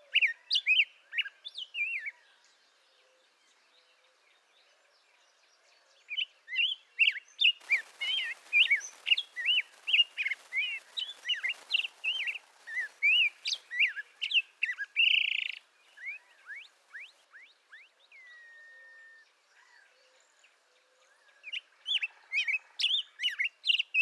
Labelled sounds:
Black-headed Grosbeak (Pheucticus melanocephalus)
- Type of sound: song